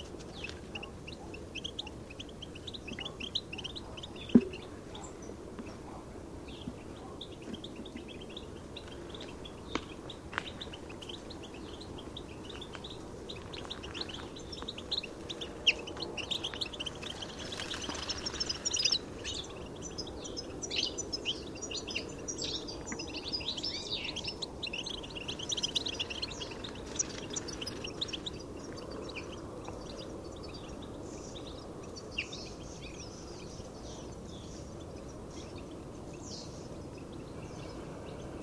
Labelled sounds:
European Goldfinch (Carduelis carduelis)
- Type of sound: call